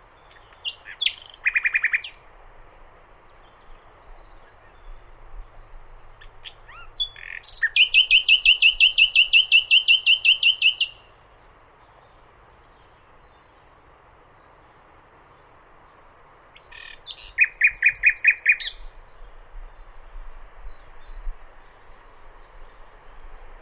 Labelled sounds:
Common Nightingale (Luscinia megarhynchos)
- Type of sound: song